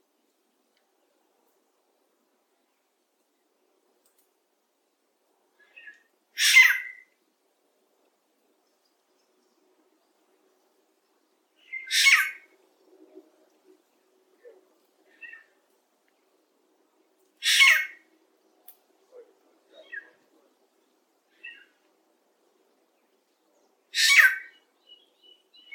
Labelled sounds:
Green Oriole (Oriolus flavocinctus)
- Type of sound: song